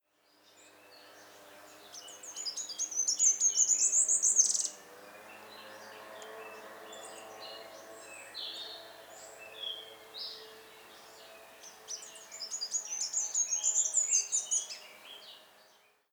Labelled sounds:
Goldcrest (Regulus regulus)
- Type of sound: song
- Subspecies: azoricus
- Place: Azores, Portugal
- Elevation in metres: 550
- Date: 2015-07-04 14:30